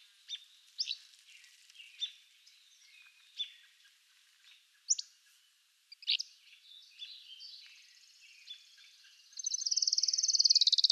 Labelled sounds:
Orange-crowned Warbler (Leiothlypis celata)
- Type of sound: song